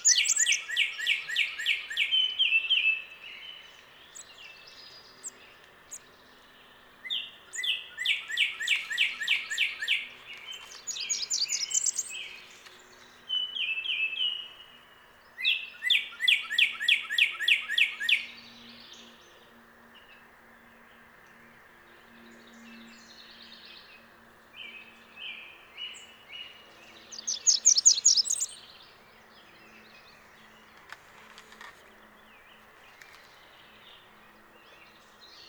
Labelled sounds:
Blackburnian Warbler (Setophaga fusca)